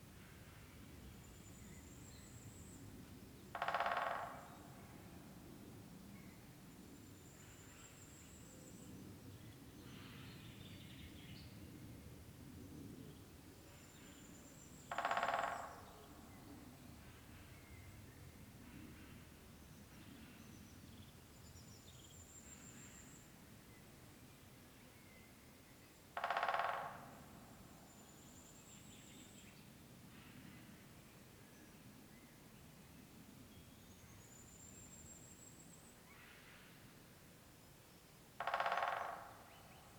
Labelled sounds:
Great Spotted Woodpecker (Dendrocopos major)
- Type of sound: drumming